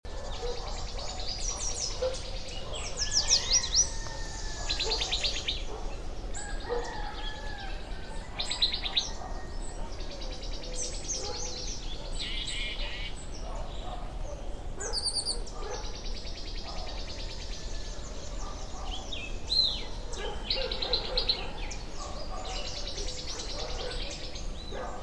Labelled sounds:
San Andres Vireo (Vireo caribaeus)
- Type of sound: song
- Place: Big Pond, San Andres isla, Colombia
- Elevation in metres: 50
- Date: 2016-04-20 07:00